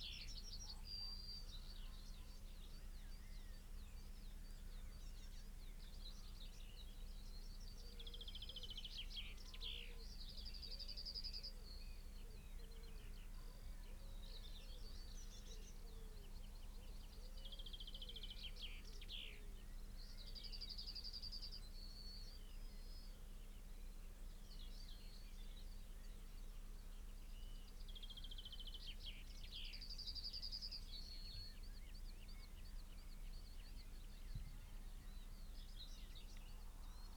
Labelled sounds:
Common Whitethroat (Curruca communis)
- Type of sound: song